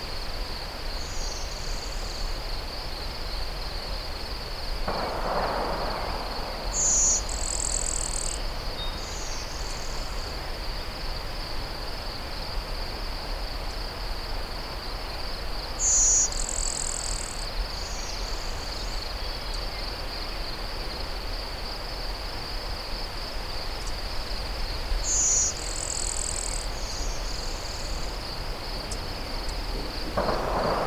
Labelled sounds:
Blue-winged Warbler (Vermivora cyanoptera)